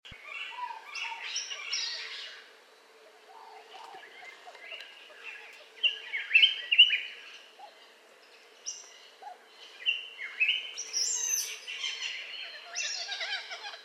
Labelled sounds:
Inca Dove (Columbina inca)
- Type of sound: song
- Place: Cañón Cieneguilla, Alamos, Sonora, MX, Mexico
- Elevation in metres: 400
- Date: 2019-07-25 08:31
- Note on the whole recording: two birds with song and excited interaction calls, including some soft pups (e.g., two between 0:07 and 0:10 and a different type after 0:23)